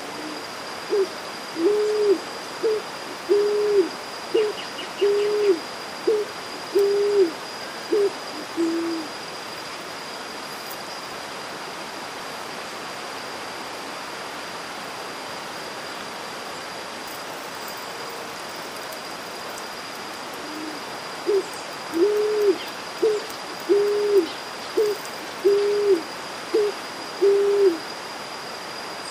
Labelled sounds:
Scaled Pigeon (Patagioenas speciosa)
- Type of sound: song